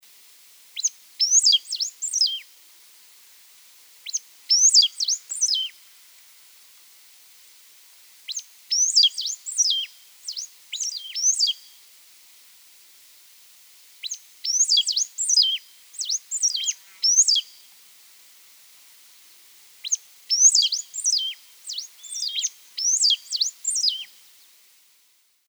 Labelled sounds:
Serra Finch (Embernagra longicauda)
- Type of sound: song
- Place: Guiné, Bahia, Brazil
- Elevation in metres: 1000
- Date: 1999-05-09 12:45
- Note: Two birds singing in scrub on a rocky hillock